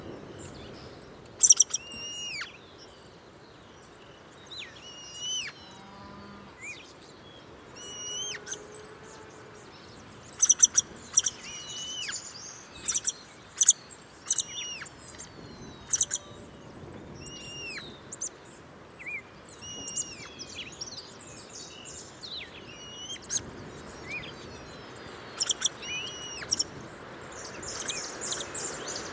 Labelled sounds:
Scimitar-billed Woodcreeper (Drymornis bridgesii)
- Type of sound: call, flight call
- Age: adult
- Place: Barra do Quaraí, Rio Grande do Sul, Brazil
- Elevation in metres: 50
- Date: 2022-12-12 09:30